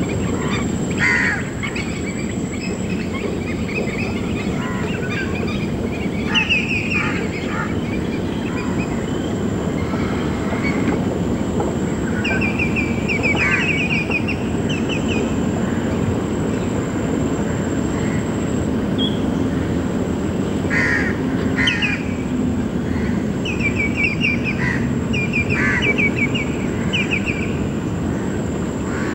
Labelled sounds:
Common Greenshank (Tringa nebularia)